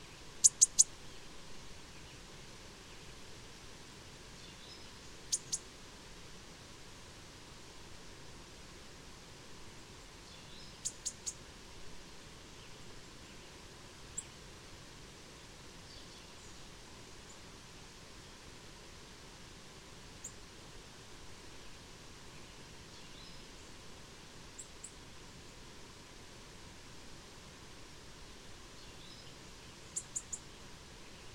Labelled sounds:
Red-headed Tanager (Piranga erythrocephala)
- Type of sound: song
- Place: State of Mexico, Mexico
- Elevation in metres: 1200
- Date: 2014-06-29 09:00
- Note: Pine oak forest habitat